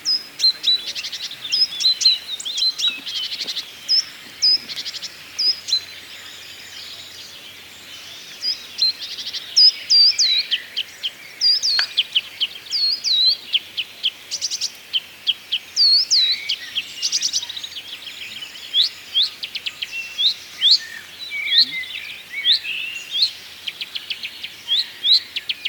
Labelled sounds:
Blyth's Reed Warbler (Acrocephalus dumetorum)
- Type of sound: song